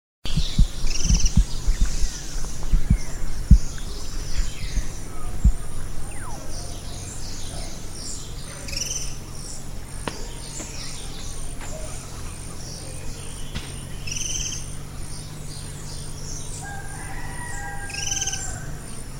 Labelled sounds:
Principe Speirops (Zosterops leucophaeus)
- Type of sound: call
- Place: Santo Antonio, Principe, Sao Tome
- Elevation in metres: 110
- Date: 2013-04-23 06:00
- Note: Several birds in understory mixed flock